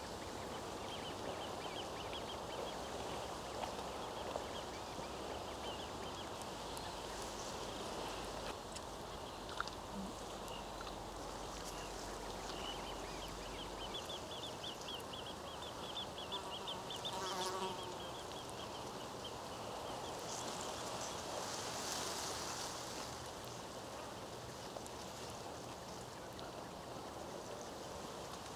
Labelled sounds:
Eurasian Wigeon (Mareca penelope)
- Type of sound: call